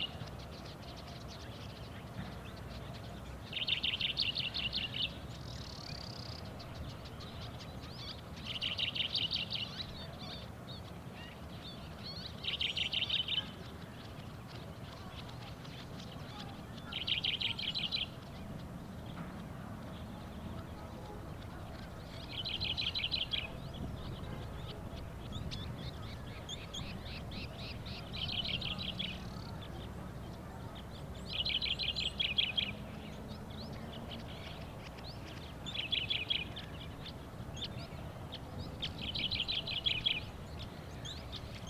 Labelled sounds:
Sahel Bush Sparrow (Gymnoris dentata)
- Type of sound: song